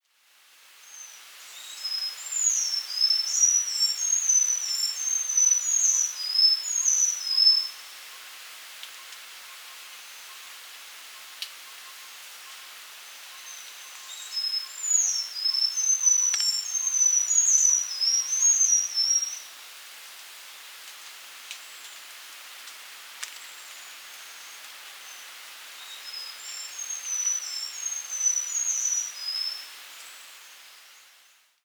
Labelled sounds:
Rufous-browed Flycatcher (Anthipes solitaris)
- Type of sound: song
- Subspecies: malayana
- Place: Selangor; Fraser's Hill, Malaysia
- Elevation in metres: 1300
- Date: 2017-01-21 10:13